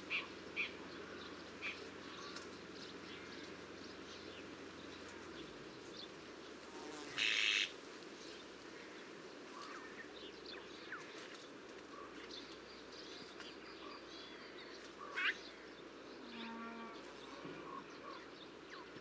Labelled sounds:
Azure-winged Magpie (Cyanopica cyanus)
- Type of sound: call